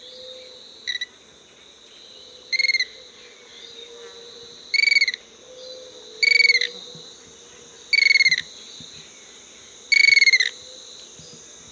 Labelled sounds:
White-bellied Pygmy Tyrant (Myiornis albiventris)
- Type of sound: call, song
- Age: adult
- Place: Quebrada Upaquihua, San Martin dept., Peru
- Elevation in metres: 260
- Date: 2022-11-08 08:00